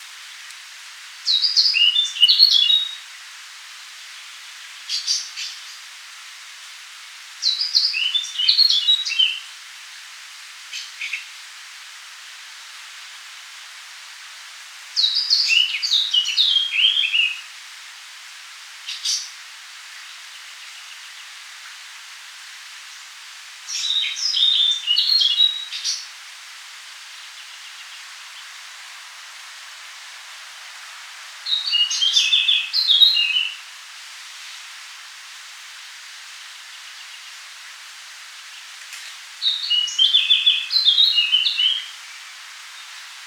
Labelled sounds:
Eurasian Blackcap (Sylvia atricapilla)
- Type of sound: song
- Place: Rikshospitalet, Oslo kommune, Oslo, Norway
- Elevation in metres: 130
- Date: 2021-06-11 06:00